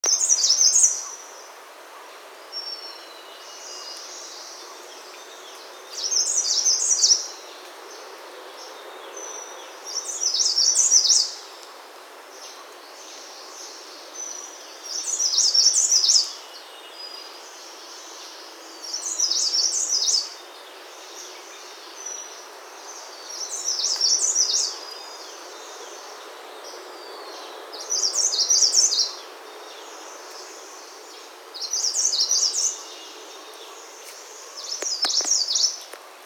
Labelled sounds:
Blyth's Leaf Warbler (Phylloscopus reguloides)
- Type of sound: song
- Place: KM 34.5 Trail, Doi Inthanon National Park, Thailand
- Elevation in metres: 1600
- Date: 2019-01-13 08:00